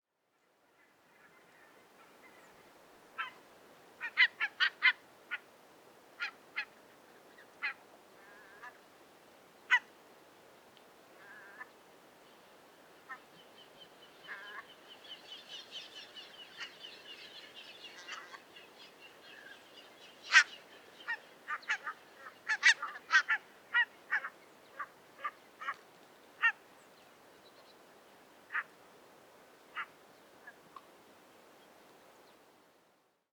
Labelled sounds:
Barnacle Goose (Branta leucopsis)
- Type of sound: flight call
- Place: Lahepera linnuvaatlustorn (near Kesklahe), Peipsiääre Parish, Tartu maakond, Estonia
- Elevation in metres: 30
- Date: 2022-11-04 10:00